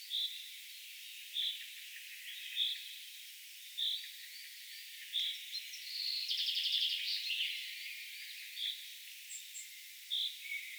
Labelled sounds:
Common Chaffinch (Fringilla coelebs)